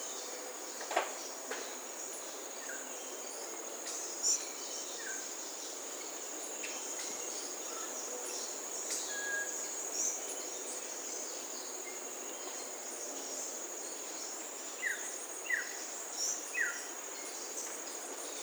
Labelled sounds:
Scarlet-rumped Cacique (Cacicus microrhynchus)